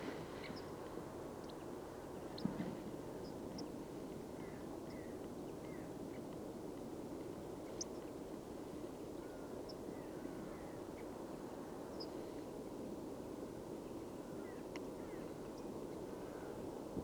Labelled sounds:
Yellowhammer (Emberiza citrinella)
- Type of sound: flight call
- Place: Saint-Quentin-en-Tourmont, Somme, Picardy, France
- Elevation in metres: 10
- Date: 2018-12-27 09:00